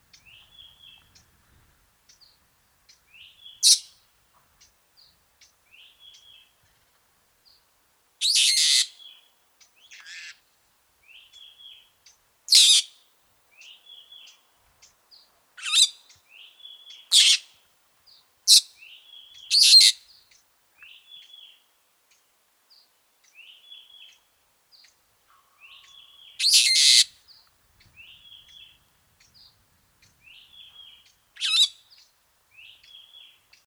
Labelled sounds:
Red-bellied Parrot (Poicephalus rufiventris)
- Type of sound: call